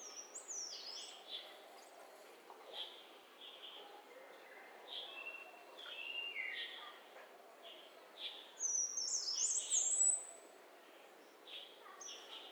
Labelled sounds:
Yellow-browed Warbler (Phylloscopus inornatus)